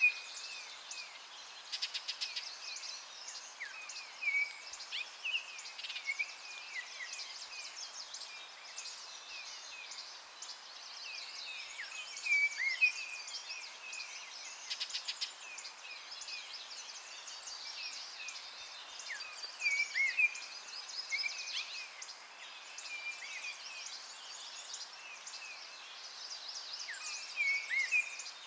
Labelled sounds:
Baltimore Oriole (Icterus galbula)
- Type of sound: dawn song